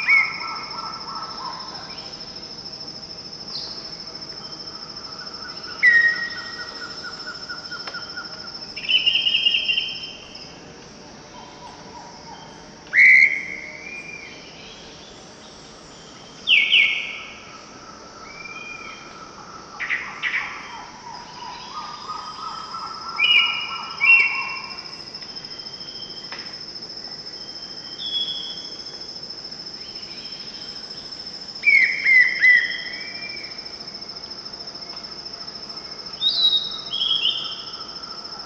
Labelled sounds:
Hauxwell's Thrush (Turdus hauxwelli)
- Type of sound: song